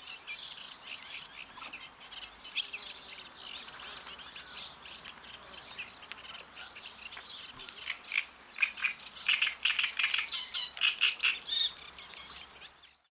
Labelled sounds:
Great Reed Warbler (Acrocephalus arundinaceus)
- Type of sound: song